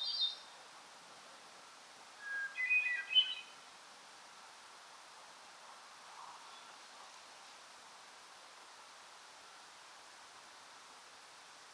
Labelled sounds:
Hermit Thrush (Catharus guttatus)
- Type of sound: song